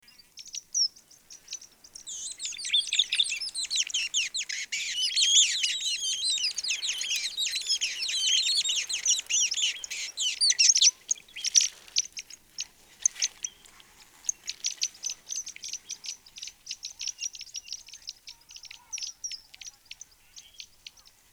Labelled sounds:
Black-cheeked Waxbill (Brunhilda charmosyna)
- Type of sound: call
- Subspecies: charmosyna
- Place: Negele - Filtu Road, 32 km east of Negele, Ethiopia
- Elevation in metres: 1200
- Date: 2015-01-04 10:30
- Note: calls from the same flock as in XC277848, in response to playback of that cut